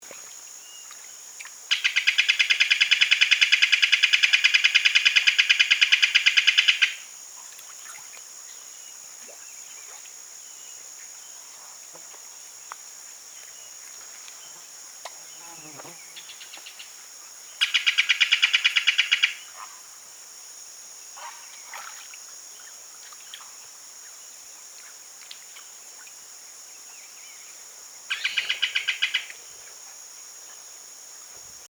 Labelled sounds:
Ringed Kingfisher (Megaceryle torquata)
- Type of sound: call
- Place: Poconé, Mato Grosso, Brazil
- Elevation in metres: 110
- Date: 2017-08-18 17:00
- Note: About 50' away near a body of water along the Transpantaneira road through the Pantanal